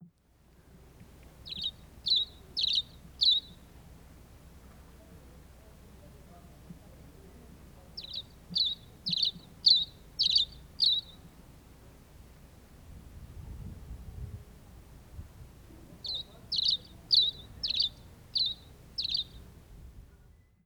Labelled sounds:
Black-hooded Sierra Finch (Phrygilus atriceps)
- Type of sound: song
- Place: Sajama, Departamento Autónomo de Oruro, Bolivia
- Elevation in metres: 4200
- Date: 2015-09-03 12:00